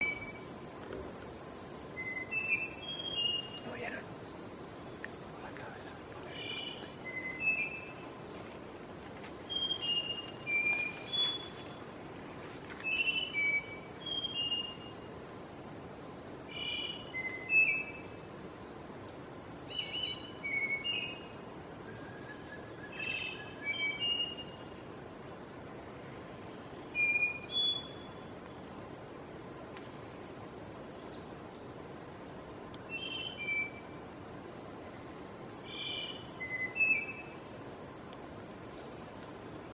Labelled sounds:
Speckled Nightingale-Thrush (Catharus maculatus)
- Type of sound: song
- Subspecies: maculatus
- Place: Reguardo indigena jardin de la sierra Orito, Putumayo, Colombia
- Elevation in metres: 1000
- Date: 2016-05-23 11:30